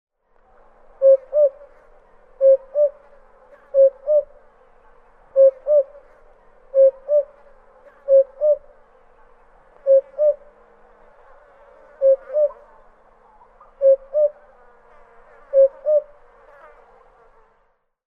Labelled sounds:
African Cuckoo (Cuculus gularis)